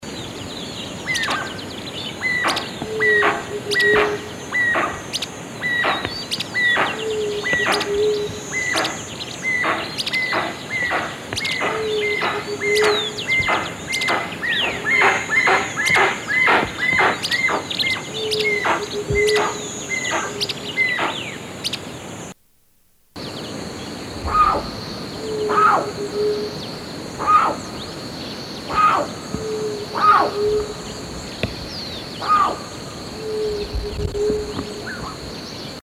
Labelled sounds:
Red-faced Guan (Penelope dabbenei)
- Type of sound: call
- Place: Chuquisaca: 7 km N Sopachuy, Bolivia
- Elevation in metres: 2500
- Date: 1995-03-25 06:00
- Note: Deciduous forest admixed with Alnus and Podocarpus. Ref.: NK CIXA 466-470, 582-585